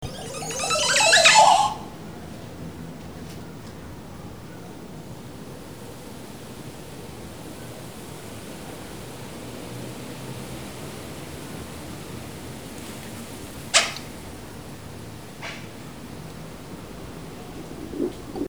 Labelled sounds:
Montezuma Oropendola (Psarocolius montezuma)
- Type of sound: call
- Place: Coatzacoalcos, Coatzacoalcos Municipality, Veracruz, Mexico
- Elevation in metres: 20
- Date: 2023-11-12 17:30